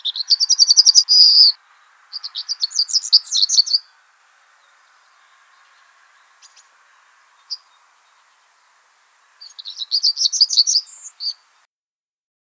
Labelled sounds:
Yellowhammer (Emberiza citrinella)
- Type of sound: aberrant, call, song
- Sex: male
- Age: adult
- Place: Kiesgrube Thaining/Vilgertshofen, Upper Bavaria, Bavaria, Germany
- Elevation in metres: 700
- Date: 2022-02-18 11:49
- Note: sings an incomplete, insecure, stumbling early spring song (as Bergmann describes). Same bird as in XC703599 and XC703596